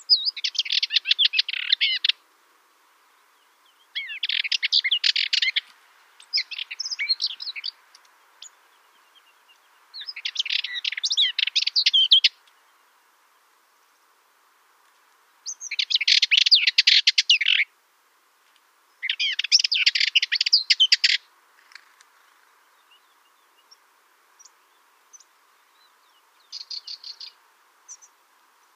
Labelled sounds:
Sardinian Warbler (Curruca melanocephala)
- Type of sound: song